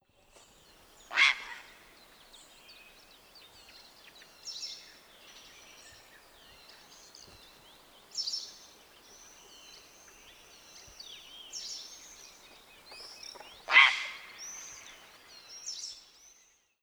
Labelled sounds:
Grey Heron (Ardea cinerea)
- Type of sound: flight call
- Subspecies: cinerea
- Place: Sääre, Saaremaa Parish, Saare maakond, Estonia
- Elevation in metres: 0
- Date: 2020-06-29 06:00